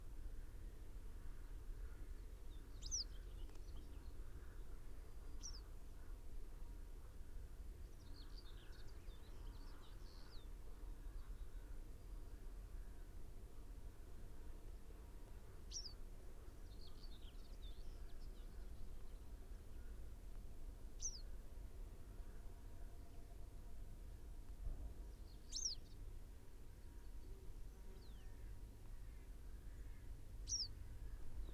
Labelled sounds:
Western Yellow Wagtail (Motacilla flava)
- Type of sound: call, flight call
- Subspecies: flavissima
- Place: Ryedale District, (near West Lutton), North Yorkshire, England, United Kingdom
- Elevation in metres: 90
- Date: 2010-07-24 06:56